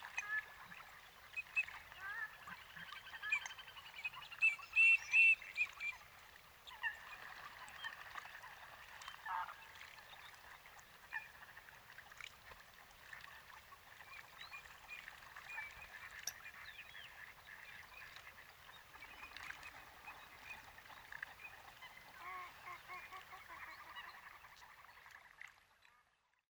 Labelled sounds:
Eurasian Teal (Anas crecca)
- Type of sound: call